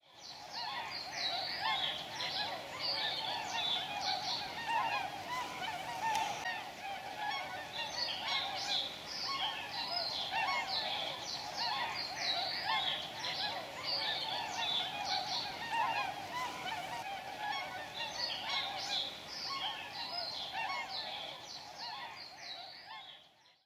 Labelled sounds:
Tundra Swan (Cygnus columbianus)
- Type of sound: call
- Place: Niigata-shi, Niigata-ken, Japan
- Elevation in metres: 0
- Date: 2015-11-10 10:00